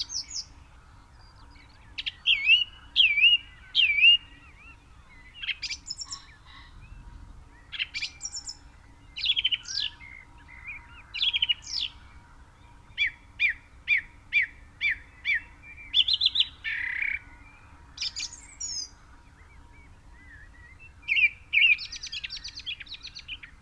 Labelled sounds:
Song Thrush (Turdus philomelos)
- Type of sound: song